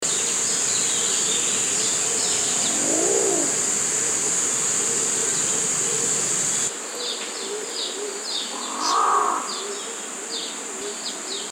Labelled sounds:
Elegant Imperial Pigeon (Ducula concinna)
- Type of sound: song
- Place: Tanahjampea island, Indonesia
- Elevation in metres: 45
- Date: 2013-10-16 10:45
- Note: Two different cuts spliced together, possibly not the same individual but recorded within five minutes of each other